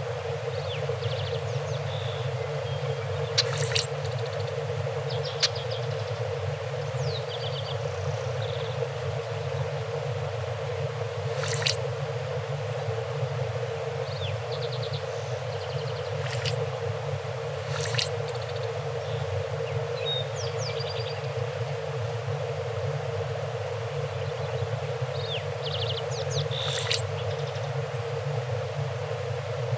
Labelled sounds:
Brewer's Blackbird (Euphagus cyanocephalus)